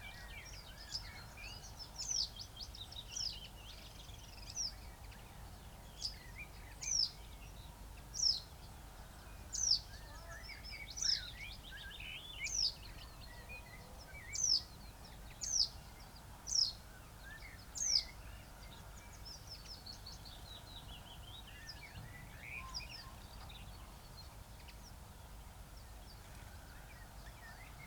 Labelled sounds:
Western Yellow Wagtail (Motacilla flava)